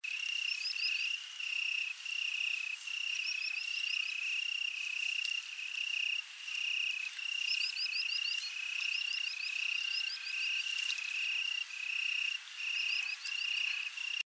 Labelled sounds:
Common Sandpiper (Actitis hypoleucos)
- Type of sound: call
- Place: Deichvorland Rheinbogen Flittard, Germany
- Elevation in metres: 40
- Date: 2020-09-21 20:07
- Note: Shore of the Rhine river. Tree Crickets in the foreground